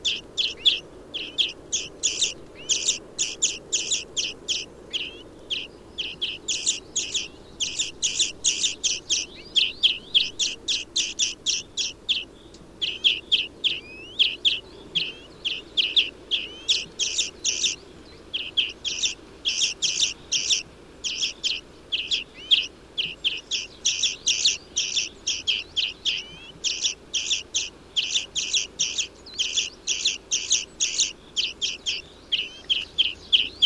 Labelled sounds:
European Greenfinch (Chloris chloris)
- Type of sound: begging call